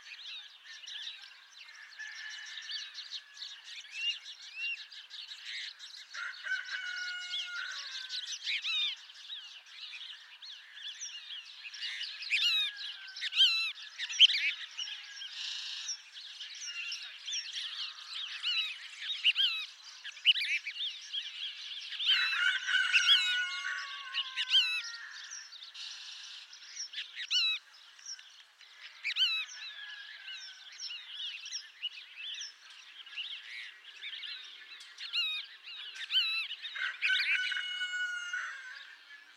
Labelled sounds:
Cassin's Kingbird (Tyrannus vociferans)